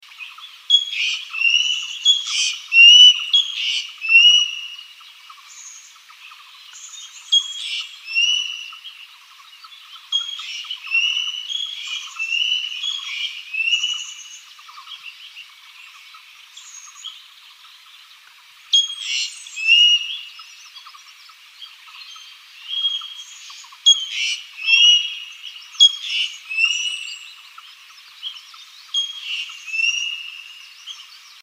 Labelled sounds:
Indochinese Green Magpie (Cissa hypoleuca)
- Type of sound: call
- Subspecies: hypoleuca
- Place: Ta Nung Valley, Da Lat, Vietnam
- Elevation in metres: 1200
- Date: 2010-03-11